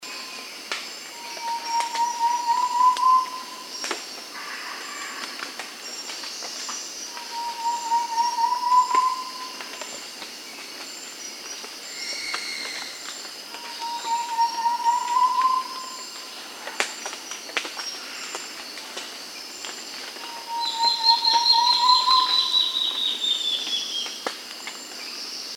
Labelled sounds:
Tapajos Antpitta (Myrmothera subcanescens)
- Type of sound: song
- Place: Cristalino Jungle Lodge, MT, Brazil
- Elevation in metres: 260
- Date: 2000-09-15 07:19